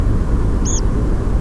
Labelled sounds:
Tree Pipit (Anthus trivialis)
- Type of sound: nocturnal flight call
- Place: Pinneberg (near Elmshorn), Schleswig-Holstein, Germany
- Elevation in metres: 10
- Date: 2019-08-31 02:49